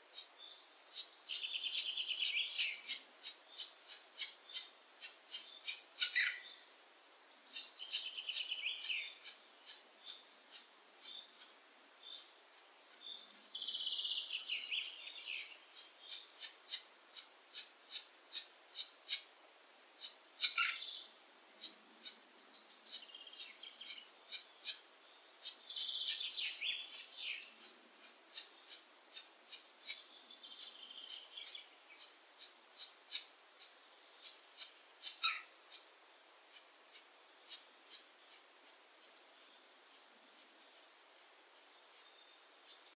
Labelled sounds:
Black Woodpecker (Dryocopus martius)
- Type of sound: begging call